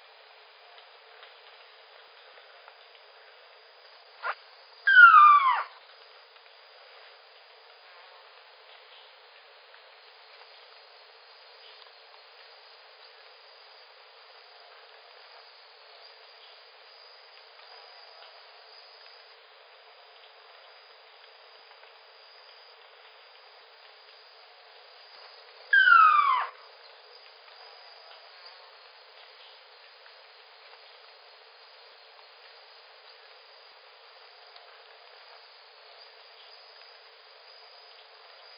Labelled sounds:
Black-headed Berryeater (Carpornis melanocephala)
- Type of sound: song